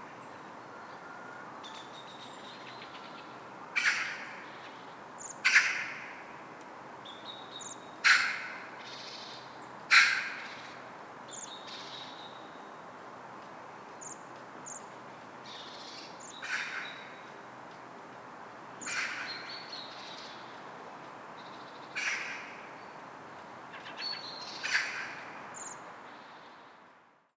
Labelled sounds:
Eurasian Magpie (Pica pica)
- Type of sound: call